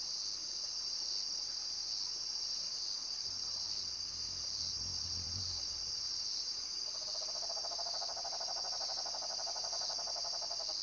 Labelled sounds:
Long-tufted Screech Owl (Megascops sanctaecatarinae)
- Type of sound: song